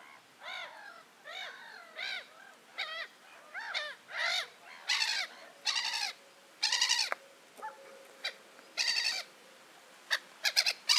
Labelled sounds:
Black-headed Gull (Chroicocephalus ridibundus)